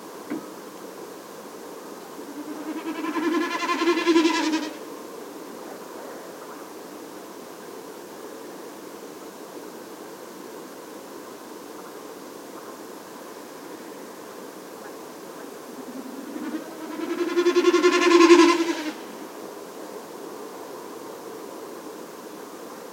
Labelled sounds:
Common Snipe (Gallinago gallinago)